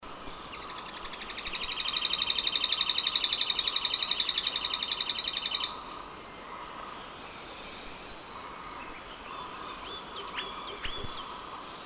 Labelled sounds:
Beautiful Nuthatch (Sitta formosa)
- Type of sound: call
- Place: Zhemgang, Bhutan
- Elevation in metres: 1500
- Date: 2020-04-21 06:30